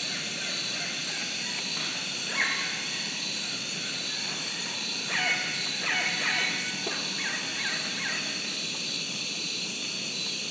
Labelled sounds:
Blue-backed Parrot (Tanygnathus sumatranus)